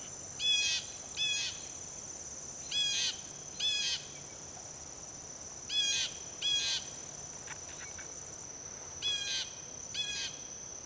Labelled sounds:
Blue Jay (Cyanocitta cristata)
- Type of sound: call
- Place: Marshall Township (near Wexford), Allegheny County, Pennsylvania, United States
- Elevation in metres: 340
- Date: 2011-08-11 08:15
- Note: Unmodified. State Game Land No 203